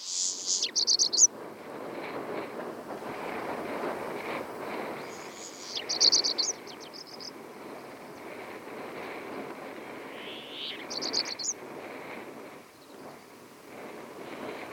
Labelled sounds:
Short-billed Pipit (Anthus furcatus)